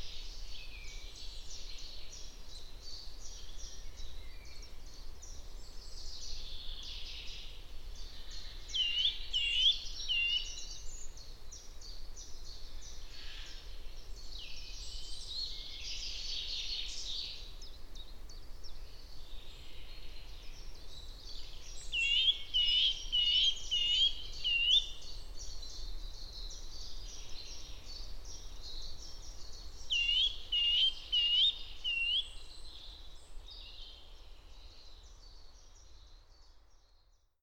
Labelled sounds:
Eurasian Nuthatch (Sitta europaea)
- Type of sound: call